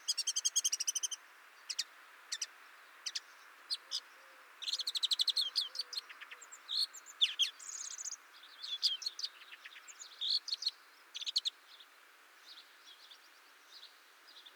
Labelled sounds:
Red-backed Shrike (Lanius collurio)
- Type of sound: song